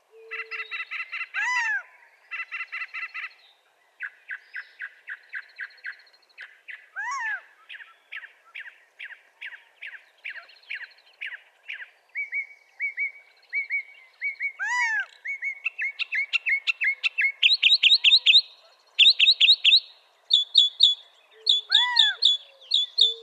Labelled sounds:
Northern Mockingbird (Mimus polyglottos)
- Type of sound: song